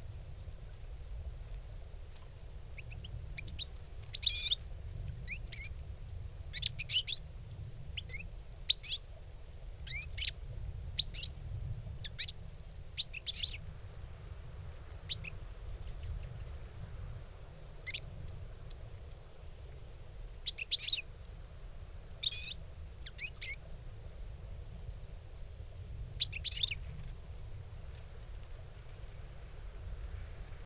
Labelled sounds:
European Goldfinch (Carduelis carduelis)